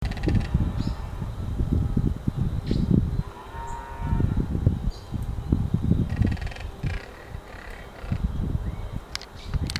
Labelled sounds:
Crested Caracara (Caracara plancus)
- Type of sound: call
- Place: Laguna Villa Royal, Caserío La Paz, Honduras
- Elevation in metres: 1000
- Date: 2017-04-13 09:30